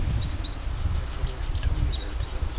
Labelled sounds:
Red Crossbill (Loxia curvirostra)
- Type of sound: call
- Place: Little Compton, Newport County, Rhode Island, United States
- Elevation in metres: 0
- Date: 2012-12-15 09:39